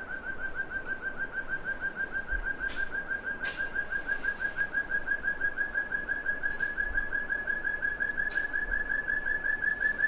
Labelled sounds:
Barred Antthrush (Chamaeza mollissima)
- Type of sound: song